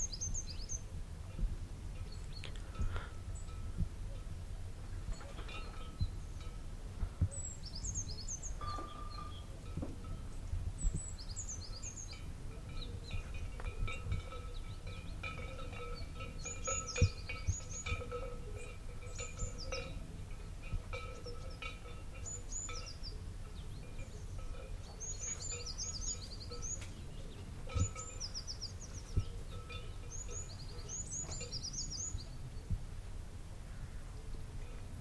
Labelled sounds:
Eurasian Blue Tit (Cyanistes caeruleus)
- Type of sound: song